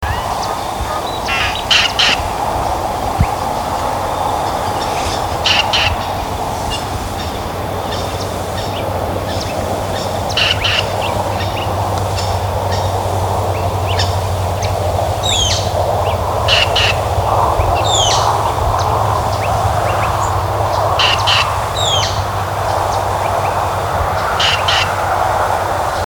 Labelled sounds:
Mexican Cacique (Cassiculus melanicterus)
- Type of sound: call
- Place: Upper Singayta road, San Blas, Nayarit, Mexico
- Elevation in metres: 200
- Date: 2005-12-22 07:00
- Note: I resubmitted this for forum discussion